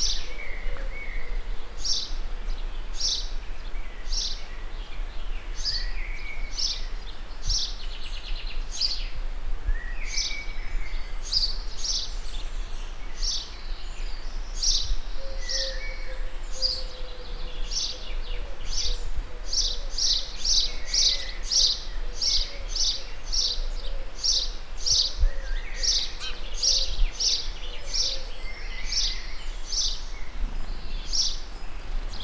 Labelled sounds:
House Sparrow (Passer domesticus)
- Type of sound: call